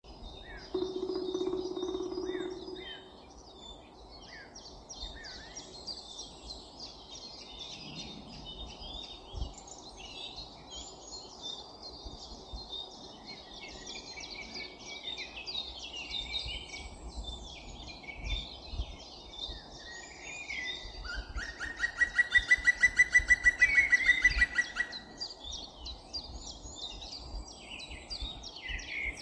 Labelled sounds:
Black Woodpecker (Dryocopus martius)
- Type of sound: drumming, song
- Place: Fläsch, Landquart, Graubünden, Switzerland
- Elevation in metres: 500
- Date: 2024-04-04 13:00